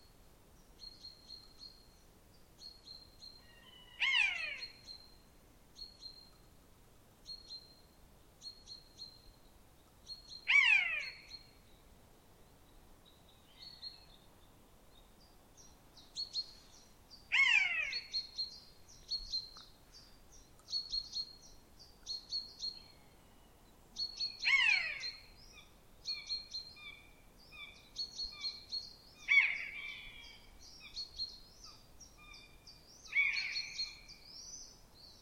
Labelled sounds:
Common Buzzard (Buteo buteo)